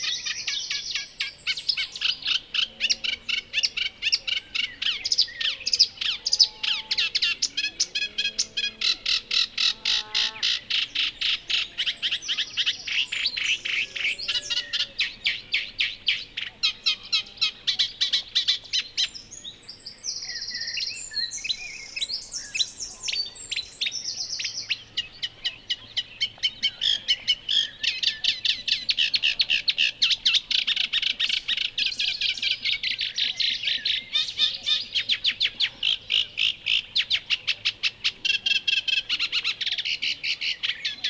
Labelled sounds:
Eurasian Reed Warbler (Acrocephalus scirpaceus)
- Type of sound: song
- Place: Westhay Moor, Somerset, England, United Kingdom
- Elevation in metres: 0
- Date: 2020-05-17 05:42
- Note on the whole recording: Singing from the side of a large reedbed. Almost appears as though it is listening to the Wren which is singing nearby... Recorded on a lovely still morning with an Olympus LS-12 and Sennheiser ME66 handheld. Edited below 1400 Hz to remove some light handling noise and reduce the sound of some distant vehicles